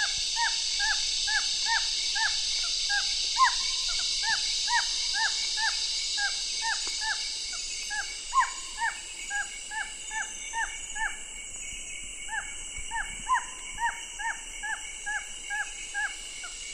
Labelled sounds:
Red-billed Dwarf Hornbill (Lophoceros camurus)
- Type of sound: call